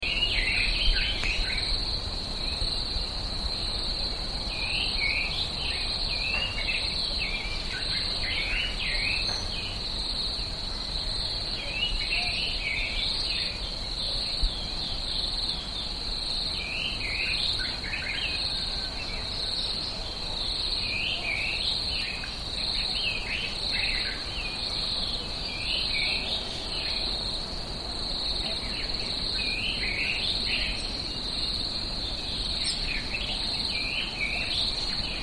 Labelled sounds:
Karoo Thrush (Turdus smithi)
- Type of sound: song
- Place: Graaff-Reinet, Western District, Eastern Cape, South Africa
- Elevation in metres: 750
- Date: 2016-01-01 05:00